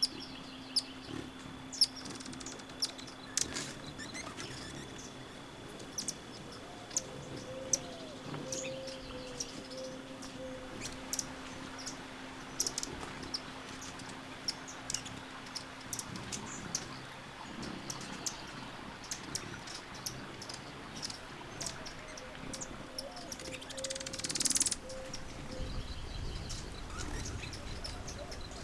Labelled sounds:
Rivoli's Hummingbird (Eugenes fulgens)
- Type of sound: call